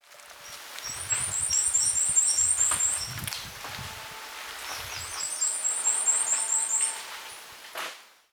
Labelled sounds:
Fawn-breasted Tanager (Pipraeidea melanonota)
- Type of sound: song
- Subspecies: venezuelensis
- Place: Reserva San Rafael, Vereda La Aguadita, Fusafasugá, Cundinamarca, Colombia
- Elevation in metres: 2000
- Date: 2015-05-09 10:44
- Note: One bird singing in secondary forest. Distance: 50 m to mic. ID accurancy: 100%. Habitat: Secondary montane forest. Code: 150509_2381. TASCAM DR 100 MKII with internal mic